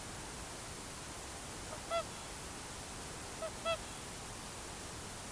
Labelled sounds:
Whooper Swan (Cygnus cygnus)
- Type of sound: call, flight call, nocturnal flight call
- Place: Filey, North Yorkshire, England, United Kingdom
- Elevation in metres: 50
- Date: 2022-11-04 03:08